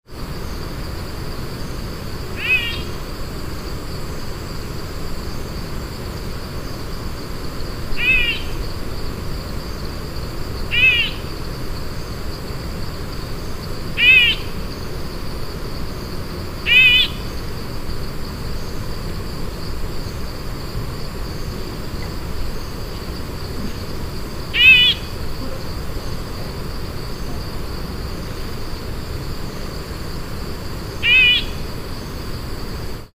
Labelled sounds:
Olivenbylbyl (Iole virescens)
- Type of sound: call
- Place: Paya Wa camp, Alaungdaw Kathapa National Park, Myanmar
- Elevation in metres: 340
- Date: 2006-09-15 12:33